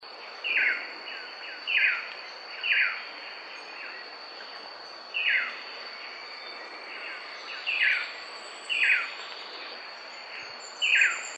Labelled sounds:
Yungas Manakin (Chiroxiphia boliviana)
- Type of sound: call
- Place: Serrania Iñao, Ticucha, Chuquisaca, Bolivia
- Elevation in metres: 1405
- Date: 2004-10-04 8:12